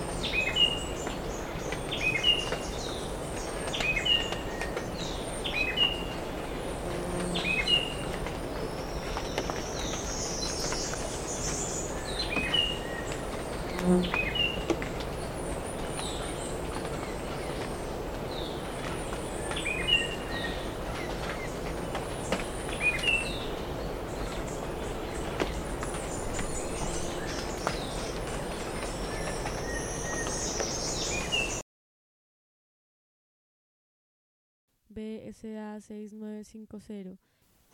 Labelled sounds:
Grey-breasted Wood Wren (Henicorhina leucophrys)